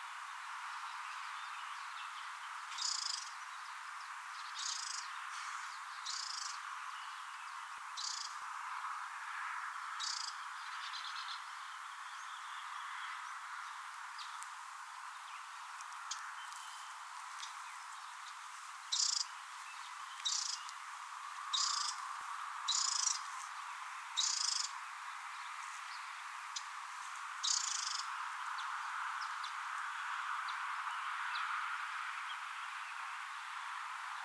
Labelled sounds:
Dusky Sunbird (Cinnyris fuscus)
- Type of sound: call